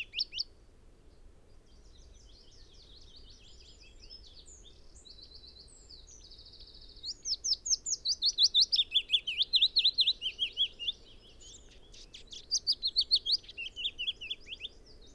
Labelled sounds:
Willow Warbler (Phylloscopus trochilus)